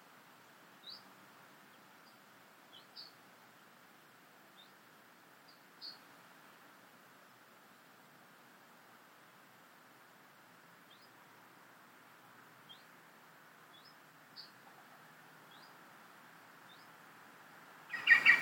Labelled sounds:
Yellowhammer (Emberiza citrinella)